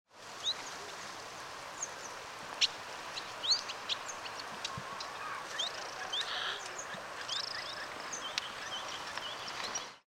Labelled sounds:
Red-billed Firefinch (Lagonosticta senegala)
- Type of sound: call
- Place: Chiengi area, Luapula province, Zambia
- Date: 2016-09-19 17:00